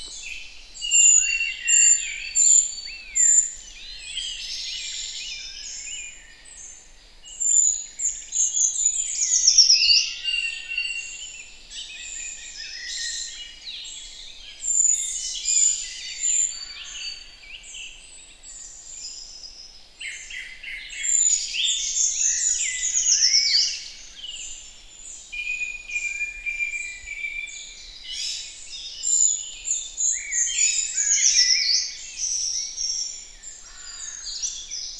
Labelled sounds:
Eurasian Treecreeper (Certhia familiaris)
- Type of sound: dawn song, song
- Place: Wormley Wood, Herts, United Kingdom
- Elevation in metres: 110
- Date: 2023-05-30 04:54